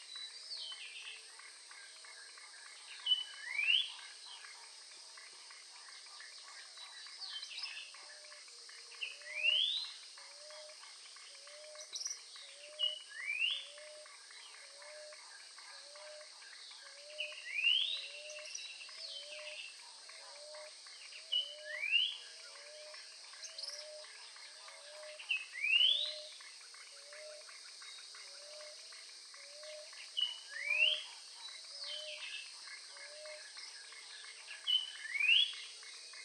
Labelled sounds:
Cinnamon-bellied Saltator (Saltator grandis)
- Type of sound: song